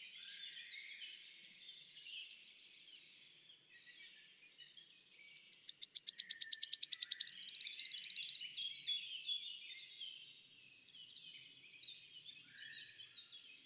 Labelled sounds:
Wood Warbler (Phylloscopus sibilatrix)
- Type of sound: song